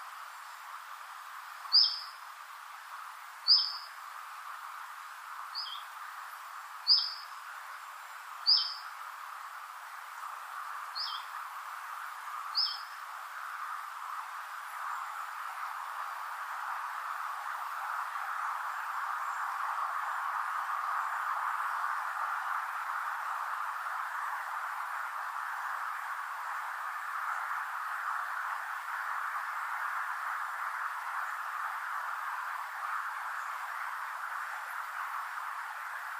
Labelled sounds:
Common Chiffchaff (Phylloscopus collybita)
- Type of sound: call